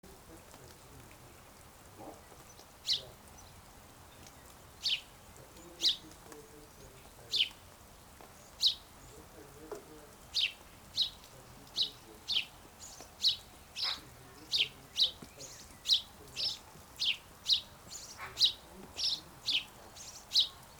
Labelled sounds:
House Sparrow (Passer domesticus)
- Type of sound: call, song
- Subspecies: hyrcanus
- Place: Lerik, Ardabil Province, Azerbaijan
- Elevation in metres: 2200
- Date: 2019-04-08 07:00